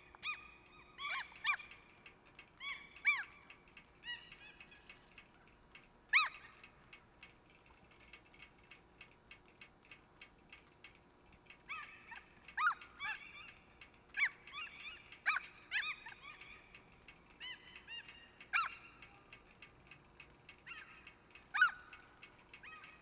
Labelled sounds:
Short-billed Gull (Larus brachyrhynchus)
- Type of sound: call